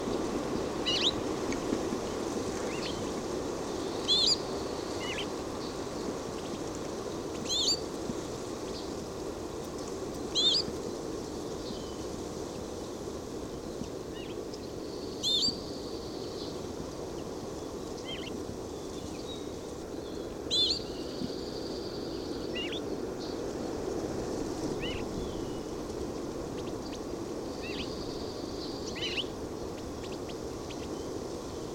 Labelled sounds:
Rock Sparrow (Petronia petronia)
- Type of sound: call
- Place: Arrondissement de Rochefort (near Marsais), Charente-Maritime, Nouvelle-Aquitaine, France
- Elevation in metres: 50
- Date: 2023-03-28 11:00